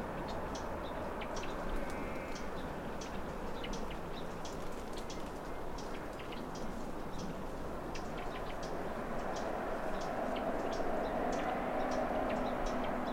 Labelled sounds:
Hermit Thrush (Catharus guttatus)
- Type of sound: call